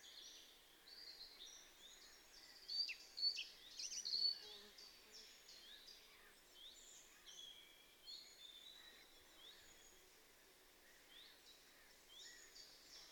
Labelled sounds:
Eurasian Blackcap (Sylvia atricapilla)
- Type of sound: song